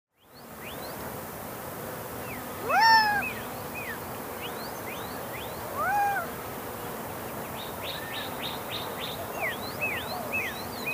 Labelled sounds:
Gambel's Quail (Callipepla gambelii)
- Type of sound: call
- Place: bird feeders on Foothills Road, Portal, Arizona, United States
- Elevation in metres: 1400
- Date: 2015-03-31 16:14
- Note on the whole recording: calling near active bird feeders